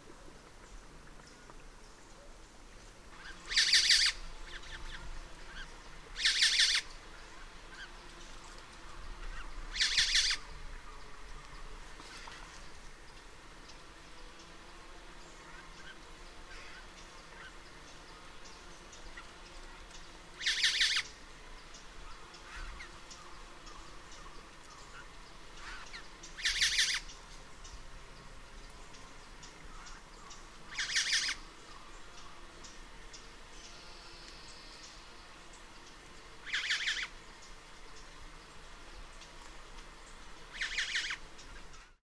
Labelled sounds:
Black-throated Jay (Cyanolyca pumilo)
- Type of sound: call